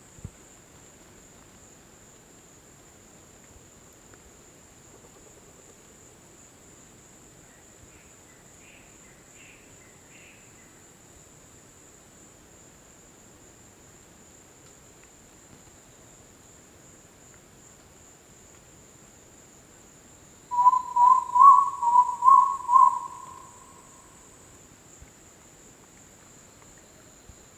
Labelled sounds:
Spotted Antpitta (Hylopezus macularius)
- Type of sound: song